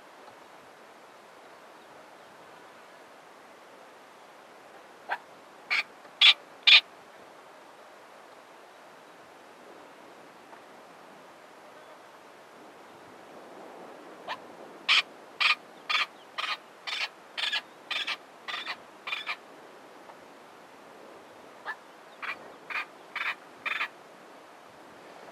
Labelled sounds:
Southern Black Korhaan (Afrotis afra)
- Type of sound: song